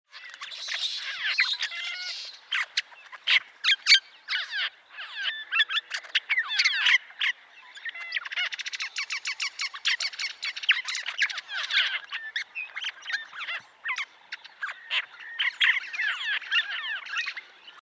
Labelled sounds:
Greater Blue-eared Starling (Lamprotornis chalybaeus)
- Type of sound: call
- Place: South of Yabello, Ethiopia
- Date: 2015-12-15 18:00